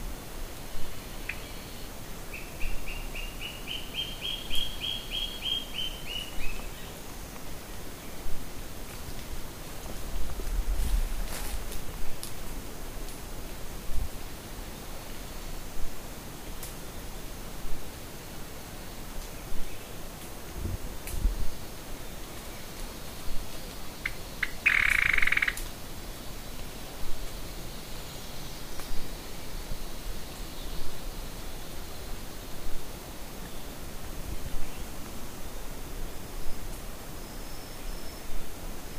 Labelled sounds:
Ochre-faced Tody-Flycatcher (Poecilotriccus plumbeiceps)
- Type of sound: song